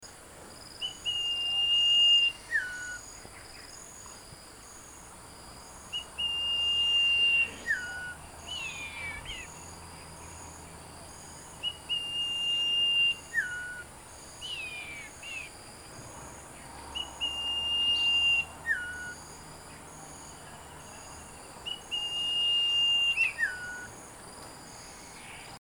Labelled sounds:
Common Iora (Aegithina tiphia)
- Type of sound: song
- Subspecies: horizoptera
- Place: Kinta Wetlands, nr Ipoh, Perak, Malaysia
- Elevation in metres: 15
- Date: 2009-11-23 10:30
- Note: The second bird of the pair can be heard making a few quiet calls after the main bird sings. One of the pair on XC96538-XC96539